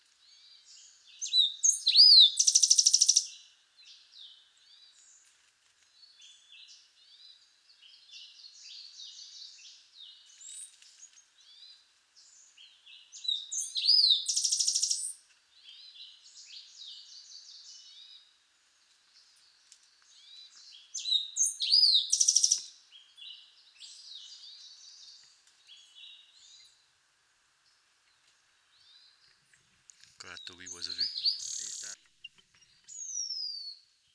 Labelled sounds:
Collared Towhee (Pipilo ocai)
- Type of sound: song
- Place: Santa Catarina Ixtepeji, Oaxaca, Mexico
- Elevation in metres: 2100
- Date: 2021-07-18 08:30